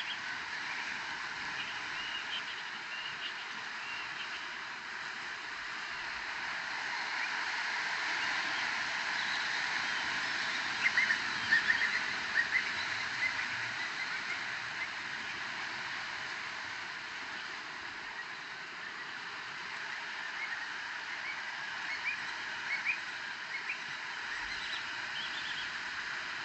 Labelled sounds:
Barolo Shearwater (Puffinus baroli)